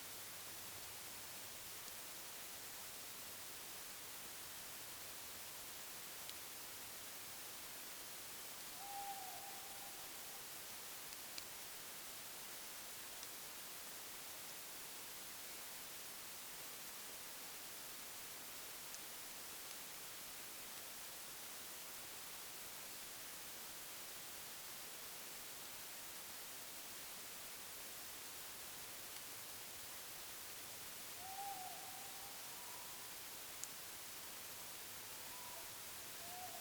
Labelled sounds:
Tawny Owl (Strix aluco)
- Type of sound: song